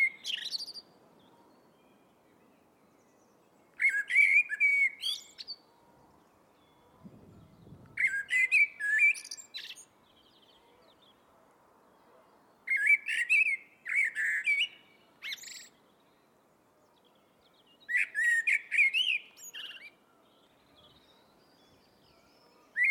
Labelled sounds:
Common Blackbird (Turdus merula)
- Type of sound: song